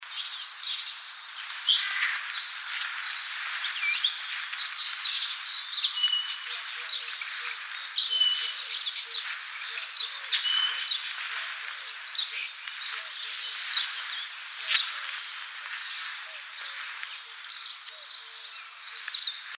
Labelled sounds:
Blyth's Reed Warbler (Acrocephalus dumetorum)
- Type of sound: song
- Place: Hel, Powiat pucki, Pomorskie, Poland
- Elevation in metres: 0
- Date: 2020-06-04 05:33
- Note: trzeci ptak przy POLOmarket